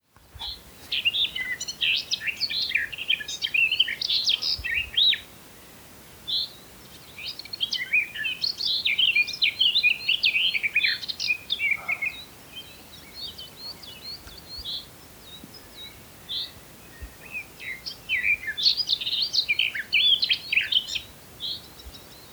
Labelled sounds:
Garden Warbler (Sylvia borin)
- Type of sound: song
- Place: Sobrarbe (near Puértolas), Huesca, Aragón, Spain
- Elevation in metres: 1400
- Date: 2021-05-19 08:30